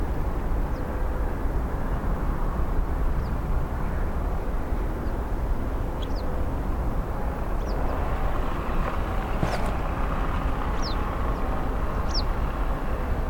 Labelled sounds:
Western Yellow Wagtail (Motacilla flava)
- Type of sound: flight call
- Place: Chaudfontaine, Liège, Wallonie, Belgium
- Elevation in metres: 100
- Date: 2022-08-16 08:46